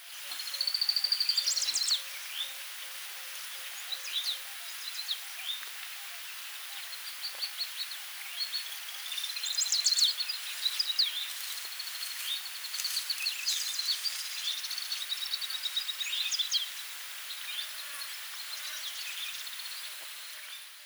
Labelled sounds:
Alpine Swift (Tachymarptis melba)
- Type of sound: call
- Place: Kati, Koulikoro, Mali
- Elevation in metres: 550
- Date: 2018-10-28 10:00
- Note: Flock of ca. 32 birds flying over the plateau